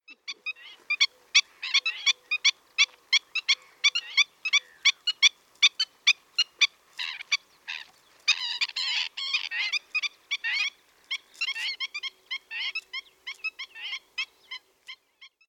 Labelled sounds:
Black-winged Stilt (Himantopus himantopus)
- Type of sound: call
- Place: Arrondissement des Sables-d'Olonne (near La Barre-de-Monts), Vendée, Pays de la Loire, Lim41, France
- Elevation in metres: 0
- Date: 2021-04-08 18:25